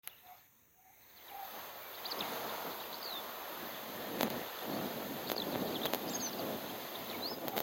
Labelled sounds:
Red-throated Pipit (Anthus cervinus)
- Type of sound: call, flight call
- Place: Gmina Maszewo (near Dąbrowica), Goleniów County, West Pomeranian Voivodeship, Poland
- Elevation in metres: 40
- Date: 2023-09-26 10:00